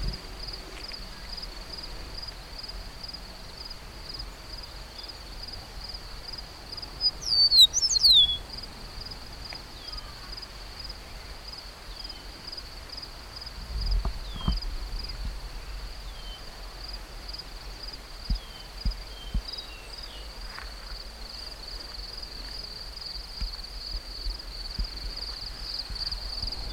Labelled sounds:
Eastern Meadowlark (Sturnella magna)
- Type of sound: song